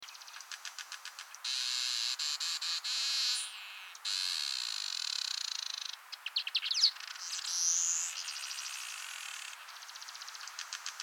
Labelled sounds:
Southern Masked Weaver (Ploceus velatus)
- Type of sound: call, song
- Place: Polokwane Game Reserve, Polokwane, Limpopo, South Africa
- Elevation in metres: 1300
- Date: 2019-10-29 08:47